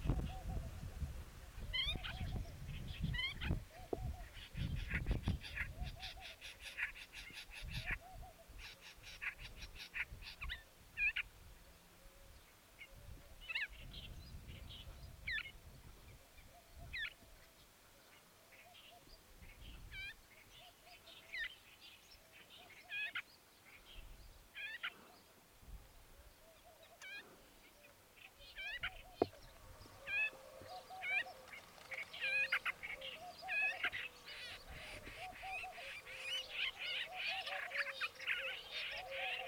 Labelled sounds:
Basra Reed Warbler (Acrocephalus griseldis)
- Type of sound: song